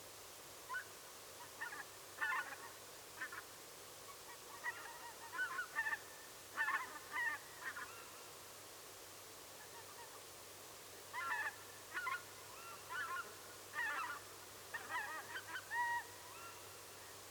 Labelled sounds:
Greater White-fronted Goose (Anser albifrons)
- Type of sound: flight call, nocturnal flight call
- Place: Tjele, Viborg Municipality, Central Denmark Region, Denmark
- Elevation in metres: 10
- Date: 2022-03-18 01:30